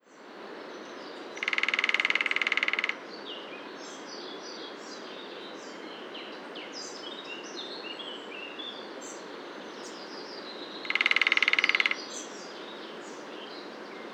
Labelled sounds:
Lesser Spotted Woodpecker (Dryobates minor)
- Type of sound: drumming
- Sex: male
- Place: Baggböle, Umeå, Västerbottens län, Sweden
- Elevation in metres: 10
- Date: 2018-05-24 09:00